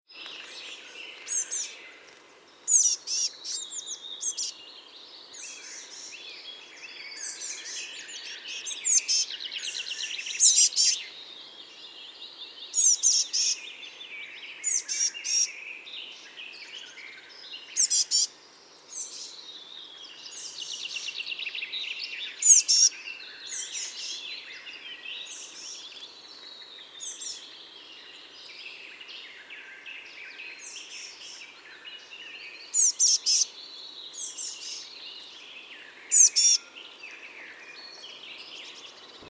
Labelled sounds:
Eurasian Blue Tit (Cyanistes caeruleus)
- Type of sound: call
- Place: Kråks skjutfält, Karlsborg, Västergötland, Sweden
- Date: 2009-06-13
- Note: juvenils